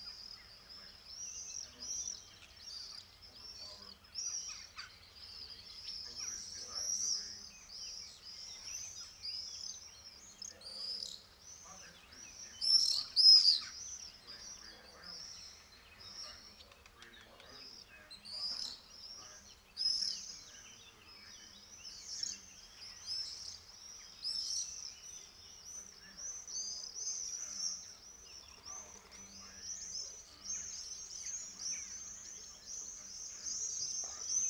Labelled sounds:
Common Swift (Apus apus)
- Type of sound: flight call